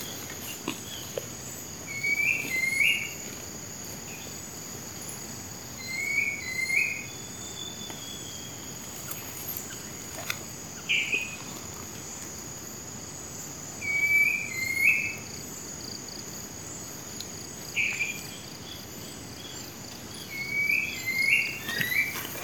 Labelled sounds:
Long-tailed Woodcreeper (Deconychura longicauda)
- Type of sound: song
- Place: Pueblo Nuevo, Mitú, Colombia
- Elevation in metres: 200
- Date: 2022-02-04 07:24